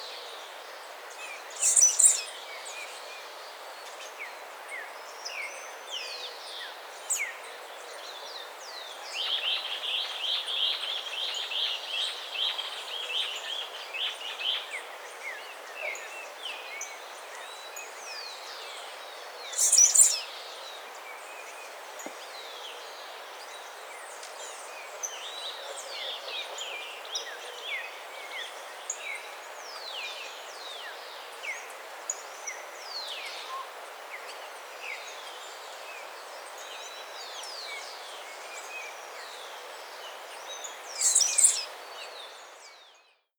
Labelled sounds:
Black-faced Grassquit (Melanospiza bicolor)
- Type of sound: song
- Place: Ukuku Rural Lodge, Juntas, Ibague, Tolima, Colombia @ (4.5585, -75.3275), Colombia
- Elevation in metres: 1900
- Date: 2020-02-16 16:00